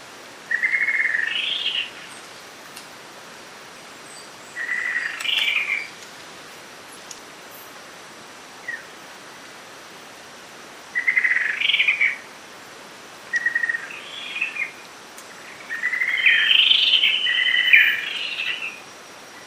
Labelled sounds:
Rusty-winged Antwren (Herpsilochmus frater)
- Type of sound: song
- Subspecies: frater
- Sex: male
- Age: adult
- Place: ESEC de Murici, Murici-AL, Alagoas, Brazil
- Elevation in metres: 600
- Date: 2022-01-11 12:44